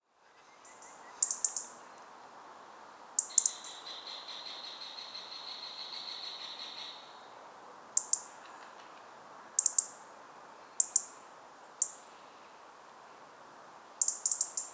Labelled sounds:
European Robin (Erithacus rubecula)
- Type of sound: call
- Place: Ballan-Miré, Indre-et-Loire, Centre, France
- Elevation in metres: 90
- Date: 2016-01-01 11:20